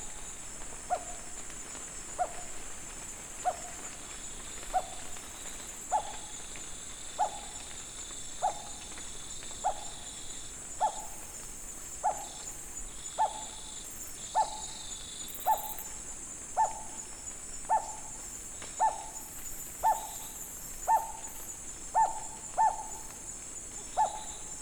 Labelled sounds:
Palau Owl (Otus podarginus)
- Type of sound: song